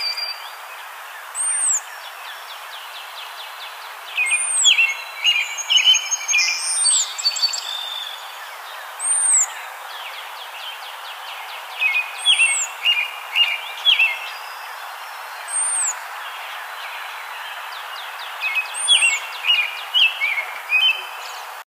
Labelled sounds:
American Robin (Turdus migratorius)